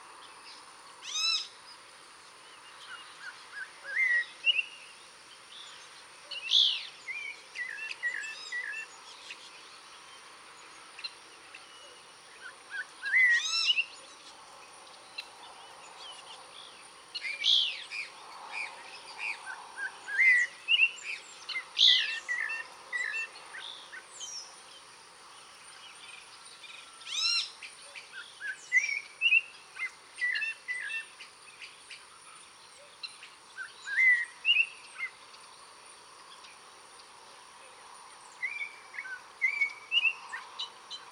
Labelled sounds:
Great Kiskadee (Pitangus sulphuratus)
- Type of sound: song